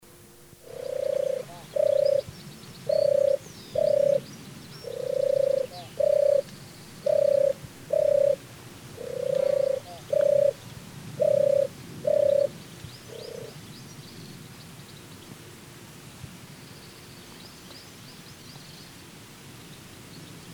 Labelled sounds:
European Turtle Dove (Streptopelia turtur)
- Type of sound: song
- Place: La Grande Bougreliére, Pays de la Loire, France
- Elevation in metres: 100
- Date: 2010-07-25 10:00